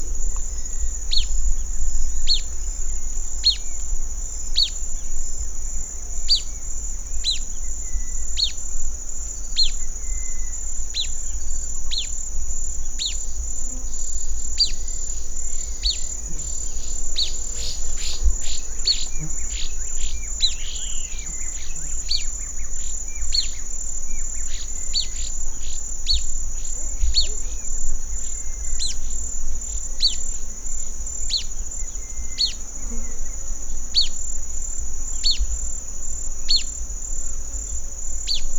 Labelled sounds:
Pale-breasted Spinetail (Synallaxis albescens)
- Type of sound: call
- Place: Reserva Biologica do Gurupi, Brazil
- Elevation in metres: 190
- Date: 2013-07-10 09:00
- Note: Grassland with scattered small trees